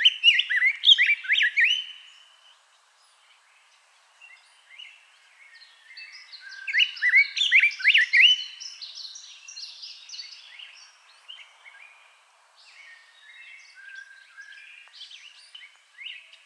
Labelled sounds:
Yellow Grosbeak (Pheucticus chrysopeplus)
- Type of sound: song